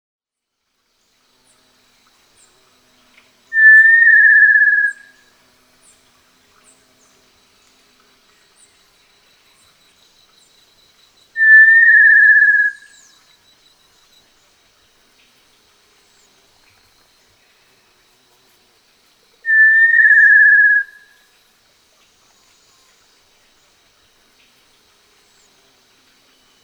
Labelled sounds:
Little Tinamou (Crypturellus soui)
- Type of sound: song
- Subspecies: nigriceps
- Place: Wildsumaco, 5km NW Guagua Sumaco, Napo, Ecuador
- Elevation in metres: 1450
- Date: 2011-02-27 6:45
- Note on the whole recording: Natural vocalization. Recorded from roadside going through primary forest